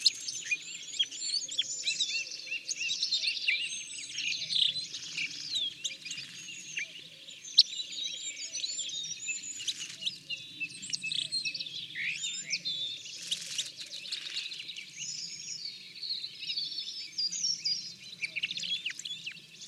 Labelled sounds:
Red Crossbill (Loxia curvirostra)